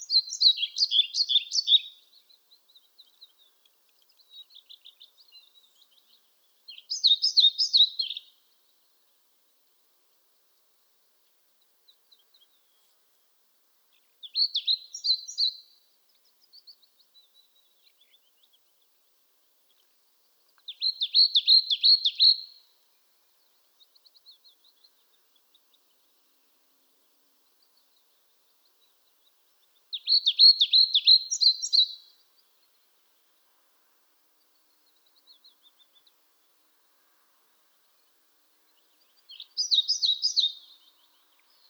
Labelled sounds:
European Pied Flycatcher (Ficedula hypoleuca)
- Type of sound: song